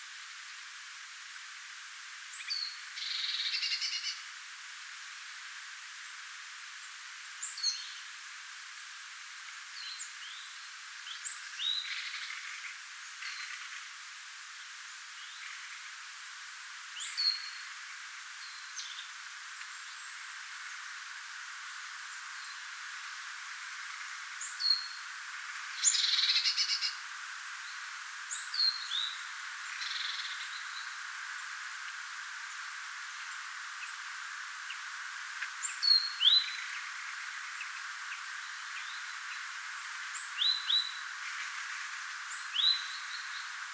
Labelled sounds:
Great Tit (Parus major)
- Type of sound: call